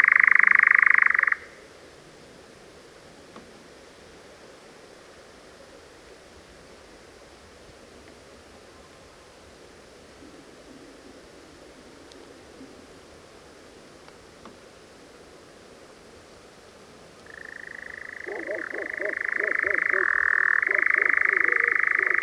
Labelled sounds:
European Nightjar (Caprimulgus europaeus)
- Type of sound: song